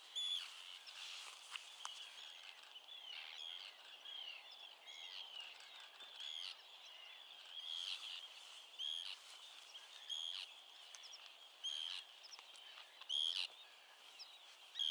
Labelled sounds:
Arctic Tern (Sterna paradisaea)